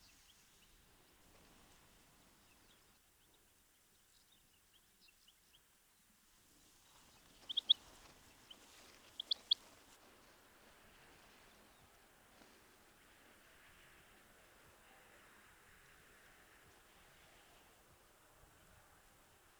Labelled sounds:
Chocolate-vented Tyrant (Neoxolmis rufiventris)